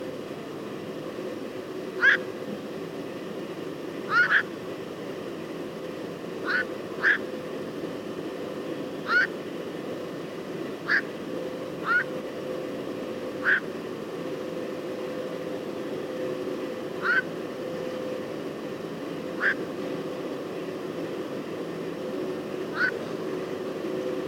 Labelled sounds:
Black-crowned Night Heron (Nycticorax nycticorax)
- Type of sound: nocturnal flight call
- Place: Plaça Vila VNG - Catalunya, Spain
- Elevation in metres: 20
- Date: 2021-09-04 05:14
- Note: Nocmig in the Catalan coast